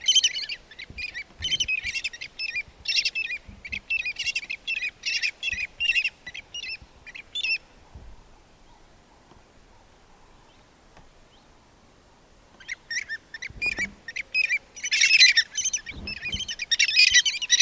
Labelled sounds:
Orange River Francolin (Scleroptila gutturalis)
- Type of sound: call